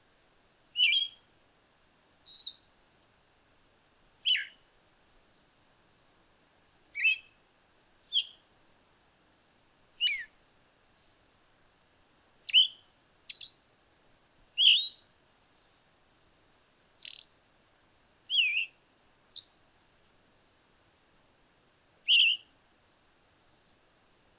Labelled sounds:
Scaly Thrush (Zoothera dauma)
- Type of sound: song